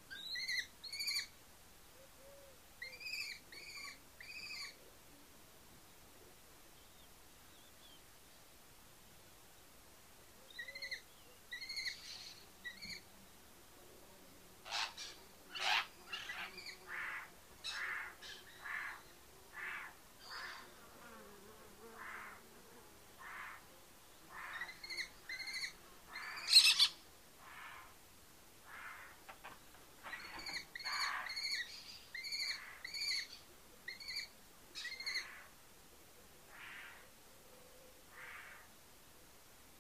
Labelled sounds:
Lesser Kestrel (Falco naumanni)